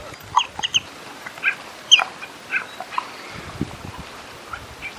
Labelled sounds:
Black-necked Stilt (Himantopus mexicanus)
- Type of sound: call
- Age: adult
- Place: Santa Rita do Novo Destino, Goiás, Chácara Jayrson, Brazil
- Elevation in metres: 500
- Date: 2021-09-08 6:46